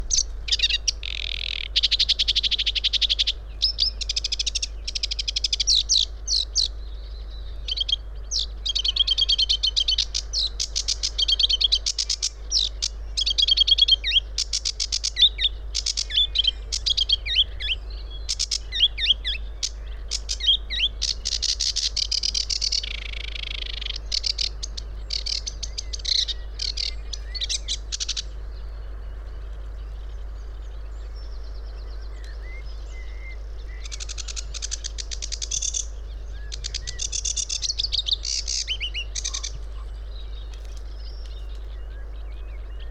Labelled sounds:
Sedge Warbler (Acrocephalus schoenobaenus)
- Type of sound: song
- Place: Ireland (near Cahore Point), Wexford, County Wexford, Ireland
- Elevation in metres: 10
- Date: 2021-04-29 17:00